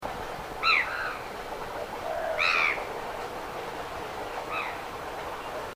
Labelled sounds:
House Crow (Corvus splendens)
- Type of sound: call
- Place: Bagan, Myanmar
- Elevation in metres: 125
- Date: 2011-01-12 11:00